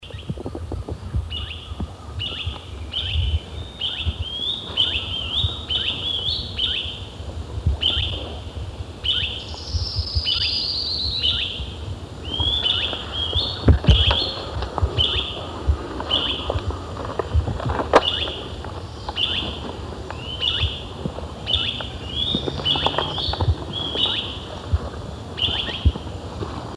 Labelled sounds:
Yellow-throated Flycatcher (Conopias parvus)
- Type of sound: call
- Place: Loreto: Reserva Nacional Allpahuayo-Mishana, SSW of Iquitos, Peru
- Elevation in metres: 200
- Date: 2000-05-31 07:45